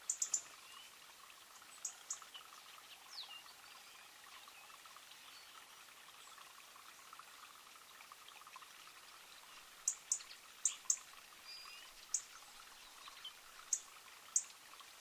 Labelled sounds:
European Robin (Erithacus rubecula)
- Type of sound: call